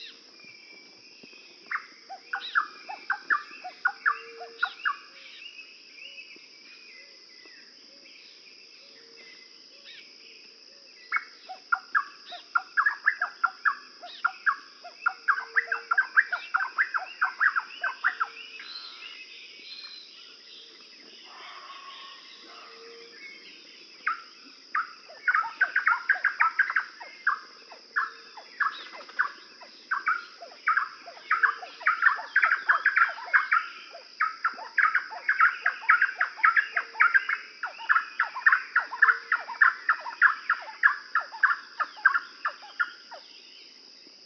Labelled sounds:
Bicolored Wren (Campylorhynchus griseus)
- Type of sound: song
- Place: Reinita Cielo Azul ProAves Reserve, Santander, Colombia
- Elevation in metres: 1400
- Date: 2016-12-25 08:00